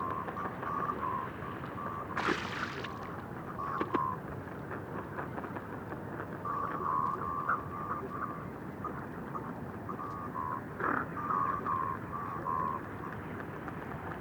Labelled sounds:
Common Merganser (Mergus merganser)
- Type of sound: call